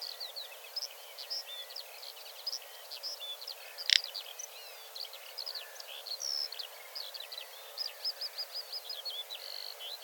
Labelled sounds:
Little Bustard (Tetrax tetrax)
- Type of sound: song
- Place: Massognes, Vienne, Nouvelle-Aquitaine, France
- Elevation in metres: 110
- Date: 2020-07-04 05:43